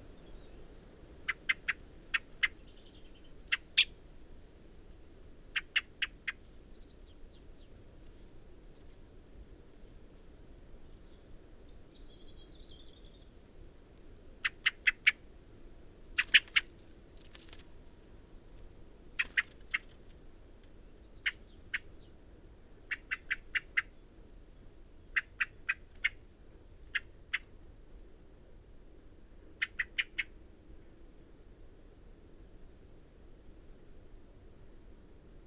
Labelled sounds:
Common Blackbird (Turdus merula)